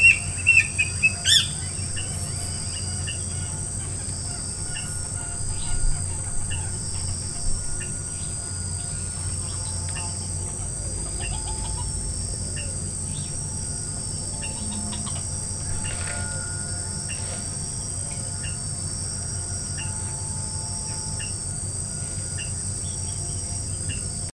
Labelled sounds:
Yellow Oriole (Icterus nigrogularis)
- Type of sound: song